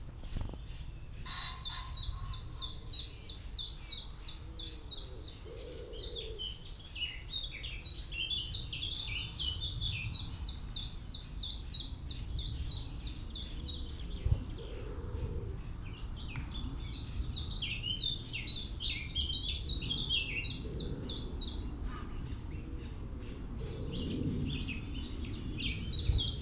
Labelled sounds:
Common Chiffchaff (Phylloscopus collybita)
- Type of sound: song